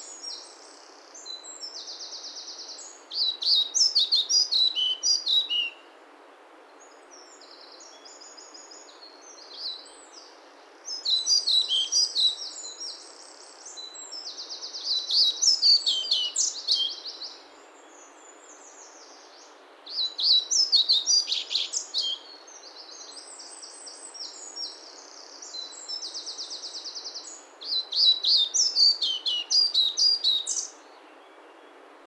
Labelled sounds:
European Pied Flycatcher (Ficedula hypoleuca)
- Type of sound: song